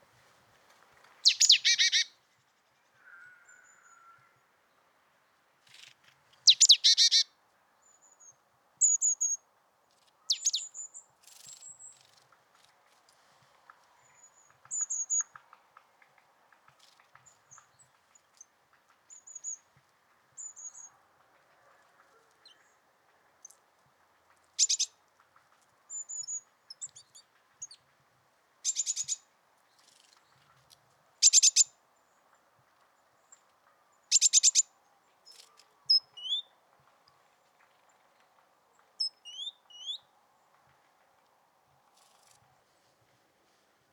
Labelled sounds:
Great Tit (Parus major)
- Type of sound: call
- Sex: male
- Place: Pouillenay, Côte-d'Or, Bourgogne-Franche-Comté, France
- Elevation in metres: 380
- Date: 2023-02-02 16:30
- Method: in the hand